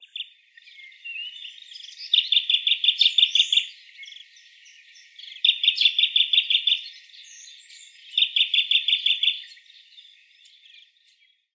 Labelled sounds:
Bar-throated Apalis (Apalis thoracica)
- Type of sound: song
- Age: adult
- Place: City of Matlosana (near Klerksdorp), Southern DC, North West, South Africa
- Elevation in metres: 1400
- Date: 2020-12-30 06:00
- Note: Calling from well wooded garden on plot outside town